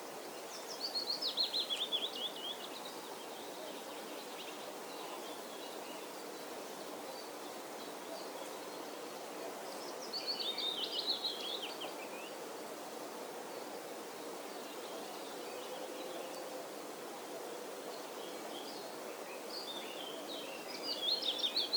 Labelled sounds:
Eurasian Blackcap (Sylvia atricapilla)